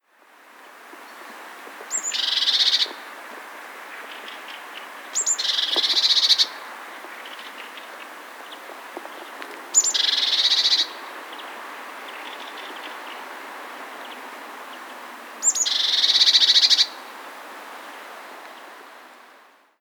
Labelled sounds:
Eurasian Blue Tit (Cyanistes caeruleus)
- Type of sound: alarm call
- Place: Tychy Hetmańska (near Tychy), Tychy, śląskie, Poland
- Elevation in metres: 260
- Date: 2019-01-01 14:00